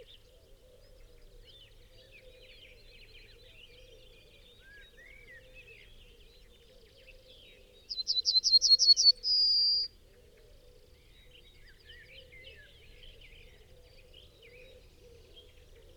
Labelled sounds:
Yellowhammer (Emberiza citrinella)
- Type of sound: song